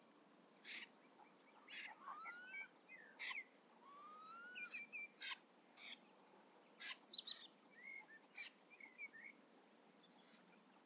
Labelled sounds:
Common Snipe (Gallinago gallinago)
- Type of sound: flight call
- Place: Storkower Salzwiesen (near Storkow (Mark)), Brandenburg, Germany
- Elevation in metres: 40
- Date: 2020-04-22 04:49